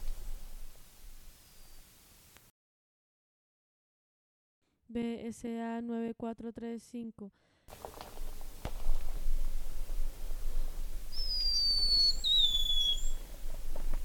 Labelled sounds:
Buff-breasted Mountain Tanager (Dubusia taeniata)